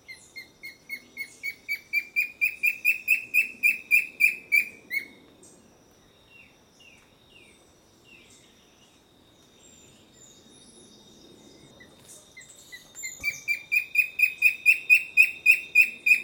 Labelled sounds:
Cocoa Woodcreeper (Xiphorhynchus susurrans)
- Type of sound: song